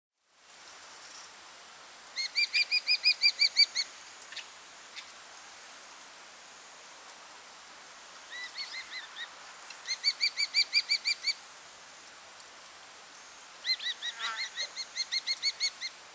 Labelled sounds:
Scrub Honeyeater (Microptilotis albonotatus)
- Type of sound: song
- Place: Tabubil, Western Province, Papua New Guinea
- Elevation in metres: 475
- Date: 2013-02-09 16:30
- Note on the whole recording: Tabubil airport